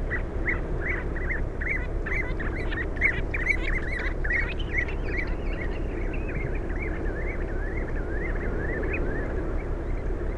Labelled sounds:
Common Ringed Plover (Charadrius hiaticula)
- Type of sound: nocturnal flight call